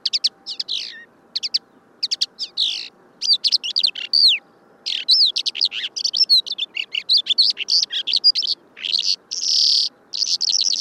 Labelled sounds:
Calandra Lark (Melanocorypha calandra)
- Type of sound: song